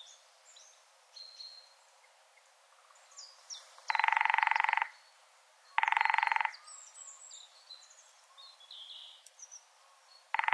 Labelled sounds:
Lesser Spotted Woodpecker (Dryobates minor)
- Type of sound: drumming